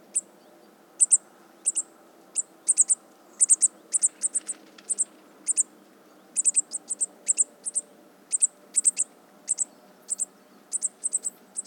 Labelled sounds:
Cirl Bunting (Emberiza cirlus)
- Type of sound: begging call